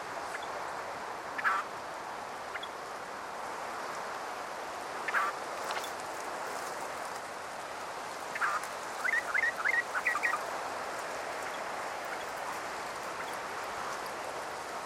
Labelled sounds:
Cape Verde Warbler (Acrocephalus brevipennis)